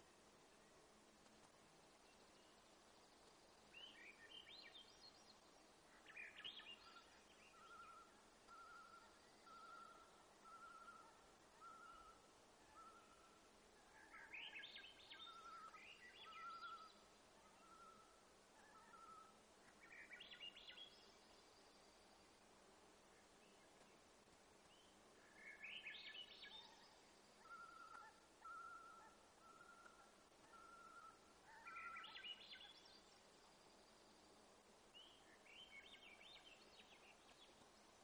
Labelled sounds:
Common Loon (Gavia immer)
- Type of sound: call